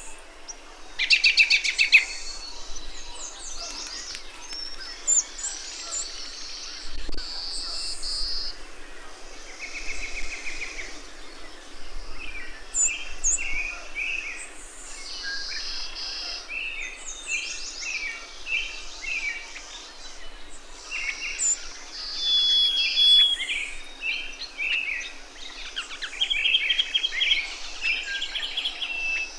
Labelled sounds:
Harris's Sparrow (Zonotrichia querula)
- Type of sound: km south of Fishing Lake, SK flight call, song, flight calls
- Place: Canada
- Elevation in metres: 3
- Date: 2013-05-18 08:23